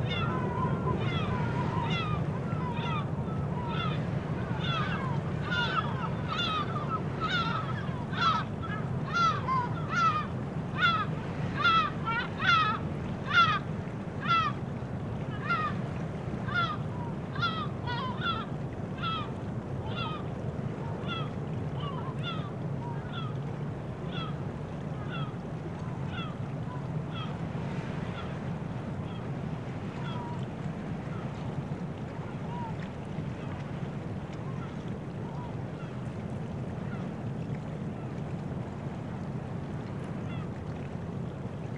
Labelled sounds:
Lesser Black-backed Gull (Larus fuscus)
- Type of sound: nocturnal flight call